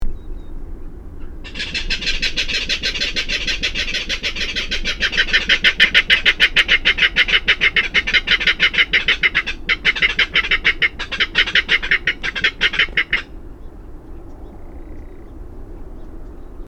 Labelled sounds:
Ridgway's Rail (Rallus obsoletus)
- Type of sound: call
- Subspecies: yumanensis
- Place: Imperial Dam, Imperial Co., California, United States
- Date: 2009-01-03 07:00